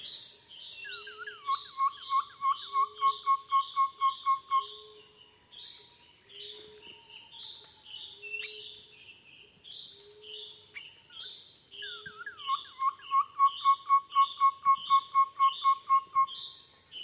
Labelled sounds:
Black-throated Babbler (Stachyris nigricollis)
- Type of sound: song
- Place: Krung Ching, Nopphitam District, Nakhon Si Thammarat, Thailand
- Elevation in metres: 170
- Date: 2015-02-04 08:30